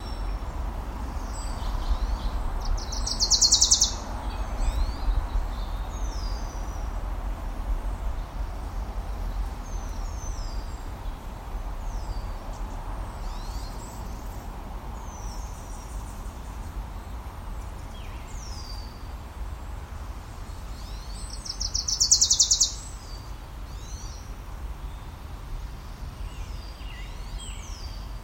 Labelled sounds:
Wilson's Warbler (Cardellina pusilla)
- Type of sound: song
- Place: Edmonds, Snohomish County, Washington, United States
- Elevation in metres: 130
- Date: 2021-06-20 08:12